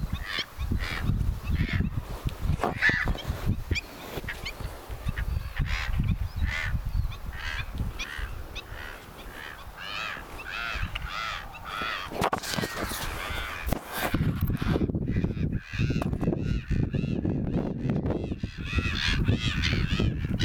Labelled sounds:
Grey-headed Gull (Chroicocephalus cirrocephalus)
- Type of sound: call